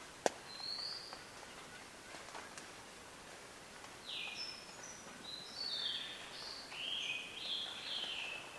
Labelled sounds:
Spot-throat (Modulatrix stictigula)
- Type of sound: song
- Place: Dibililo camp, Mafwemiro forest, Mpwapwa, Dodoma Region, Tanzania
- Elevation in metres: 1972
- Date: 2019-06-24 07:23